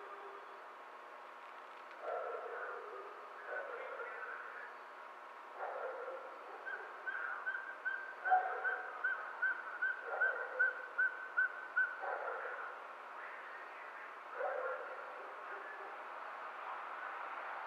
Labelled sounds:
Ferruginous Pygmy Owl (Glaucidium brasilianum)
- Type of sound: song